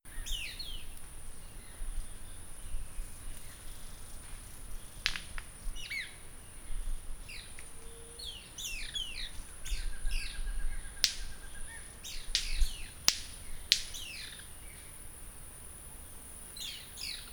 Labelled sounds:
Golden-collared Manakin (Manacus vitellinus)
- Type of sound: song
- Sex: male
- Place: Camino de Peñas Blancas, Torti, Panama
- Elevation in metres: 200
- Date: 2018-03-20 13:16
- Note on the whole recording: Several males singing, wing-snapping, and wing-whirring (e.g., 0:03, 0:07, 0:17, 0:32). Evidently one poorly executed wing snap at 0:04